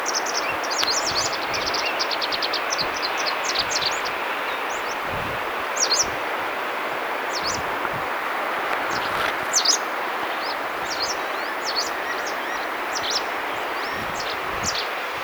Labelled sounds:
White Wagtail (Motacilla alba)
- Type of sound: call, song
- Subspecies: yarrellii
- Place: Ancumtoun, Orkney, Scotland, United Kingdom
- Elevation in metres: 0
- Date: 2023-03-30 15:00